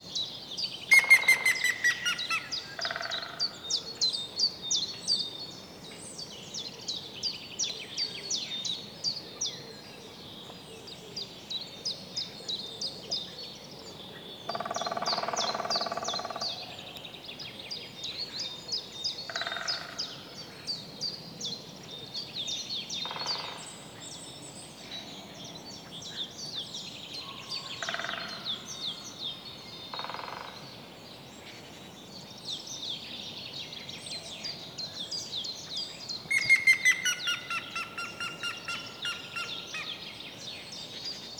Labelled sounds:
Grey-headed Woodpecker (Picus canus)
- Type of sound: drumming, song
- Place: Wetteraukreis (near Niddatal), Darmstadt, Hessen, Germany
- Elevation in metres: 160
- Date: 2021-03-26 08:00